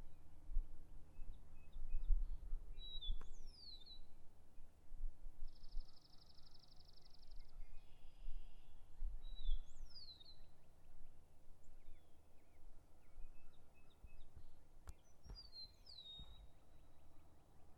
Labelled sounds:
Eastern Meadowlark (Sturnella magna)
- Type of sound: song